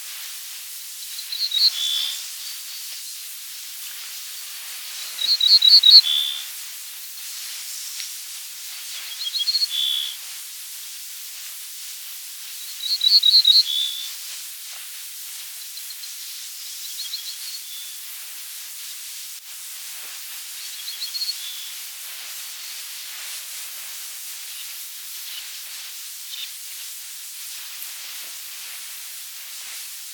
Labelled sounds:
Ortolan Bunting (Emberiza hortulana)
- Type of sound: song
- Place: Aumelas, Hérault, Occitanie, France
- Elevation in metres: 200
- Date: 2017-04-22 15:00